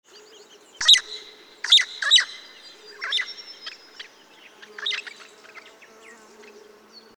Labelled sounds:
Green Rosella (Platycercus caledonicus)
- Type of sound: call
- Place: Mountain Valley, Winterbrook Falls Forest Reserve, Tas, Australia
- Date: 2012-01-06 19:39